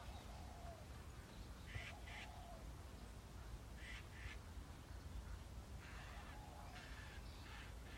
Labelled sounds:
Eurasian Jay (Garrulus glandarius)
- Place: Shangrao Shi, Jiangxi Sheng, China
- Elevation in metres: 70
- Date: 2021-02-14 12:00